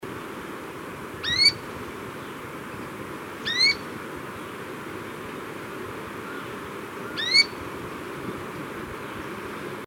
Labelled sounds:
Rufous Spinetail (Synallaxis unirufa)
- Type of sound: song
- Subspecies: unirufa
- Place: Napo: Río Maspa Chico, Ecuador
- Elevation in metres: 2450
- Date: 1992-09-06